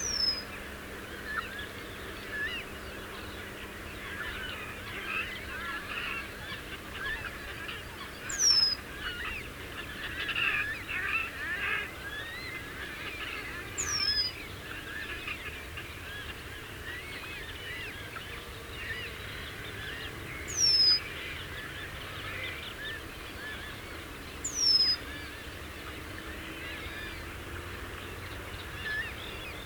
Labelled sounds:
Eurasian Penduline Tit (Remiz pendulinus)
- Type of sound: song